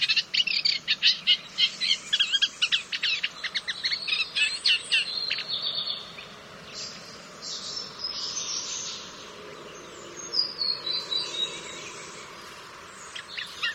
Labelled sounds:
African Reed Warbler (Acrocephalus baeticatus)
- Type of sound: song